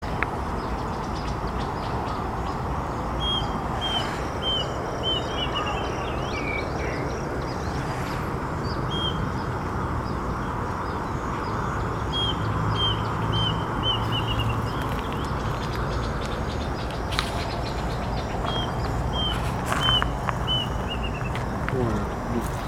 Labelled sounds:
Plaintive Cuckoo (Cacomantis merulinus)
- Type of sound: song
- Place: Tambon Nong Kae, Amphoe Hua Hin, Chang Wat Prachuap Khiri Khan, Thailand
- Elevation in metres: 20
- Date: 2016-02-02 09:00